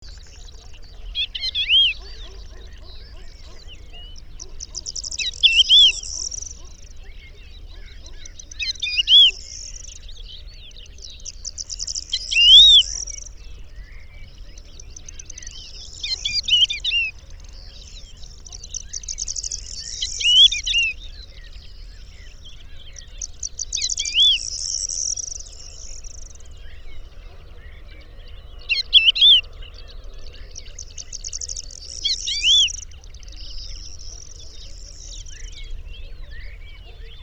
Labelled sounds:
Thekla's Lark (Galerida theklae)
- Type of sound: song
- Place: Tierra de Trujillo (near Trujillo), Cáceres, Extremadura, Spain
- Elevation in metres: 400
- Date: 2012-03-31 08:30